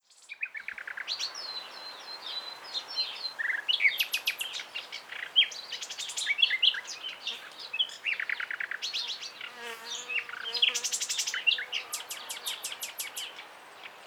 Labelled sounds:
Common Nightingale (Luscinia megarhynchos)
- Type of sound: song
- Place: Marseille, Bouches-du-Rhône, Provence-Alpes-Côte d'Azur, France
- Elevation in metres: 10
- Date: 2015-04-25 14:30
- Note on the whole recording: High-pass filter (1200Hz, 6dB)